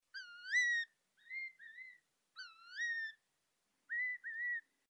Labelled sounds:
Far Eastern Curlew (Numenius madagascariensis)
- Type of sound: call
- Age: adult
- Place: Chong Ming Dong Tan NR, China
- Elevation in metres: 0
- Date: 2019-06-19 13:57